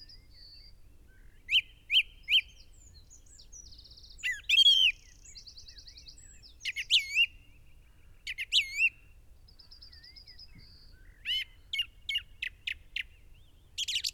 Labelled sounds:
Song Thrush (Turdus philomelos)
- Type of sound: song